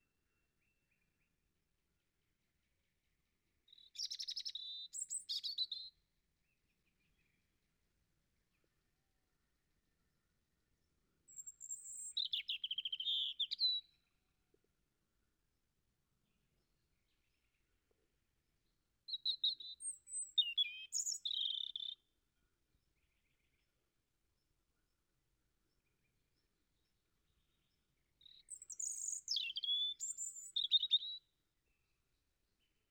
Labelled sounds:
European Robin (Erithacus rubecula)
- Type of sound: song